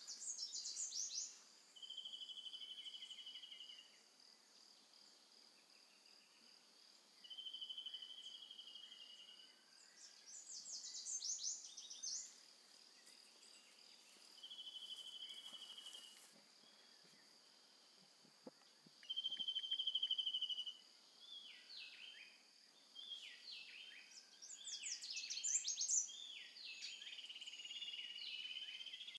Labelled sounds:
Trilling Gnatwren (Ramphocaenus melanurus)
- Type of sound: song